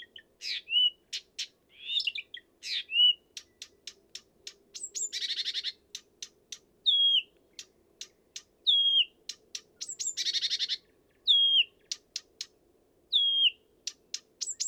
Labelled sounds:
Blyth's Reed Warbler (Acrocephalus dumetorum)
- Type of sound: song